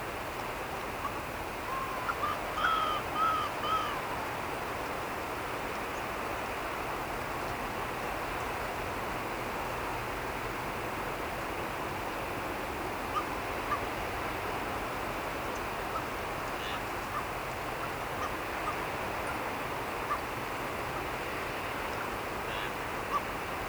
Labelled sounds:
Slender-billed Gull (Chroicocephalus genei)